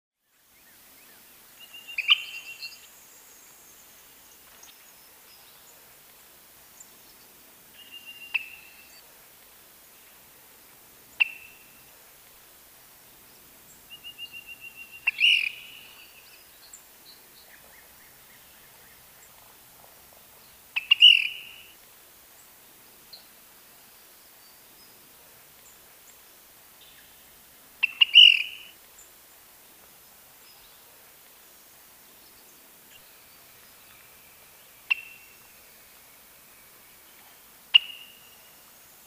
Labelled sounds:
Ash-throated Flycatcher (Myiarchus cinerascens)
- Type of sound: call
- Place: Lost Maples State Natural Area, Texas, United States
- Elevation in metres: 700
- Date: 2012-04-09 09:07